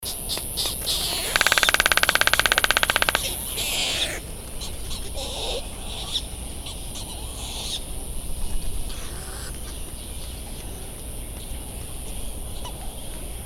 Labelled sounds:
Bonin Petrel (Pterodroma hypoleuca)
- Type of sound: call, flight call, song
- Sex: female, male
- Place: Sand Island Midway Atoll, United States
- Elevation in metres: 10
- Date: 2012-03-13 20:30
- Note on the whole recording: Bonin petrel soundscape ... with laysan albatross